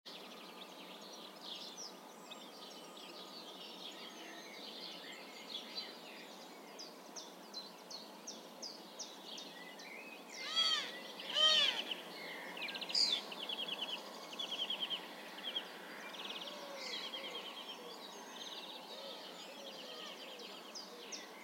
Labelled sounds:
Eurasian Collared Dove (Streptopelia decaocto)
- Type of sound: flight call, song
- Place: Bobingen / Schwettinger -in Bayern, Germany
- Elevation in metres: 516
- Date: 2021-06-27